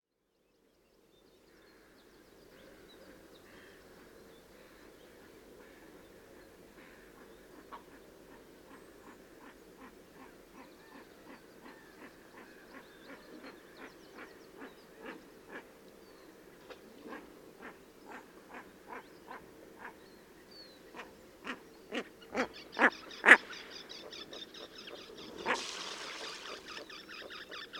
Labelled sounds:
Red-breasted Merganser (Mergus serrator)
- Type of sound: call
- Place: Robertsfors Ö, Robertsfors Municipality, Västerbottens län, Sweden
- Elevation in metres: 0
- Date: 2023-07-20 03:30